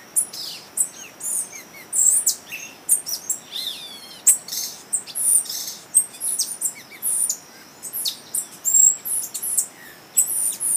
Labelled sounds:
Violaceous Euphonia (Euphonia violacea)
- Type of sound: song